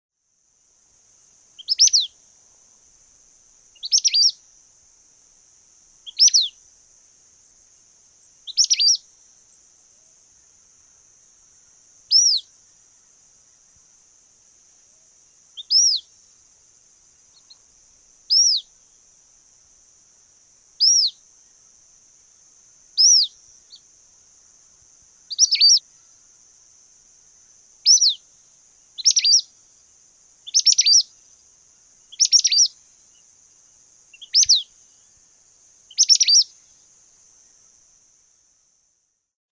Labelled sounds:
Southern Scrub Flycatcher (Sublegatus modestus)
- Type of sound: song
- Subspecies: brevirostris
- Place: Argentina Bajos Submeridionales (Laguna El Palmar), Vera, Santa Fe, Argentina